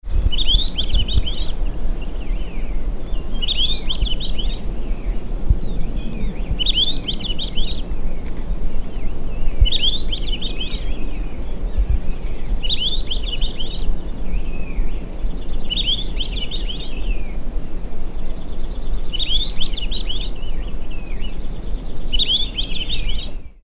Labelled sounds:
White-browed Bush Robin (Tarsiger indicus)
- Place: Chele La, Bhutan
- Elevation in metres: 3500
- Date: 2010-01-05